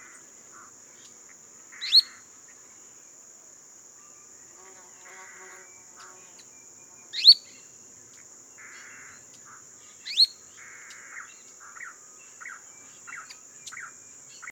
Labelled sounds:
Yellow-olive Flatbill (Tolmomyias sulphurescens)
- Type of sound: call